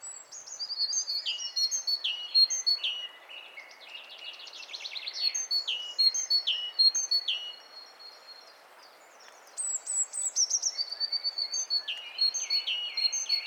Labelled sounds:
Great Tit (Parus major)
- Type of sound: song
- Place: Wrabness Nature reserve, Essex, England, United Kingdom
- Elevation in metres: 0
- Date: 2019-04-13 06:00
- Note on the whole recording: Many thanks to Filip Kowalski for confirmation of this recording. Background species include blue tit and wren